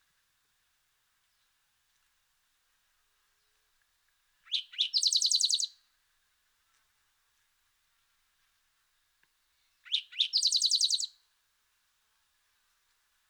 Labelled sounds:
Spotted Towhee (Pipilo maculatus)
- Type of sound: song